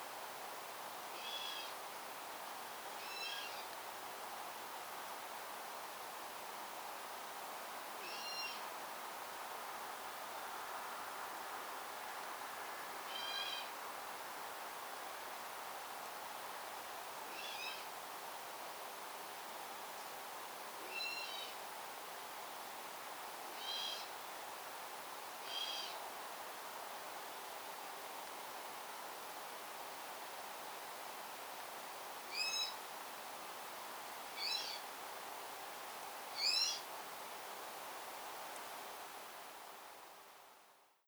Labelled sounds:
Water Rail (Rallus aquaticus)
- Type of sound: call